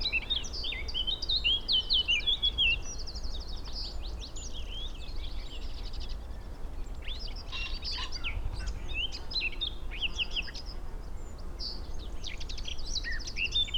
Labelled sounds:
Eurasian Blackcap (Sylvia atricapilla)
- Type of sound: song